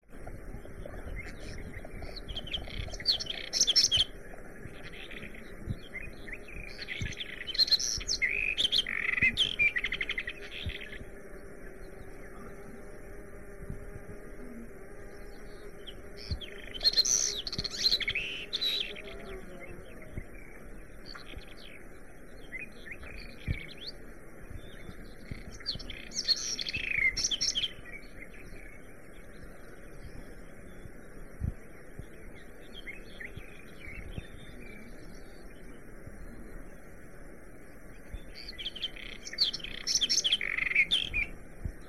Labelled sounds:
White-throated Robin (Irania gutturalis)
- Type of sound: song
- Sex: male
- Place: Petrified Forest, Lesbos, Greece
- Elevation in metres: 280
- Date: 2013-04-29 07:30
- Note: Rocky terrain within the park, with scattered tress and bushes. Rare vagrant and very rare/sporadic breeder (few confirmed records) on Lesvos. 2-3 birds present this year at the same location!